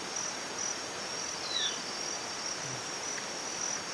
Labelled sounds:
Band-tailed Manakin (Pipra fasciicauda)
- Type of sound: call
- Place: Silvânia, Goiás, Floresta Nacional de Silvânia., Brazil
- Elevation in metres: 950
- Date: 2022-03-11 7:50